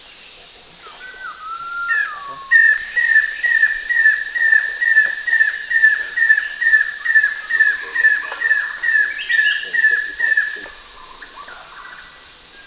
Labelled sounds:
Black-throated Wren-Babbler (Turdinus atrigularis)
- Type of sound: call, song
- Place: Borneo Rainforest Lodge, Danum Valley, Sabah, Borneo, Malaysia
- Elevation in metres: 170
- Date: 2015-11-13 09:00